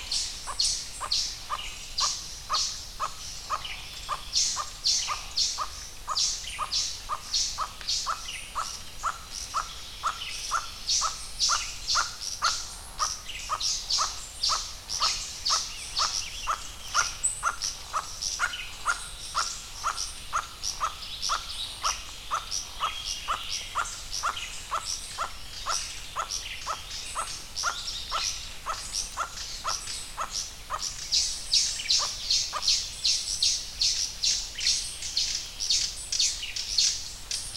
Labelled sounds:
Emerald Toucanet (Aulacorhynchus prasinus)